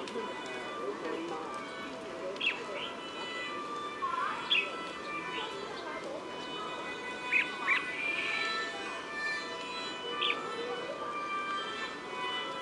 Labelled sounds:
Red-whiskered Bulbul (Pycnonotus jocosus)
- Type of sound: call